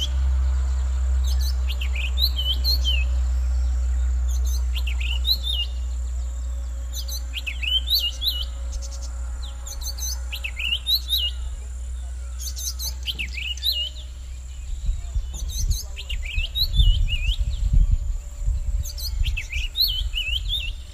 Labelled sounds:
Brown-backed Scrub Robin (Cercotrichas hartlaubi)
- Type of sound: song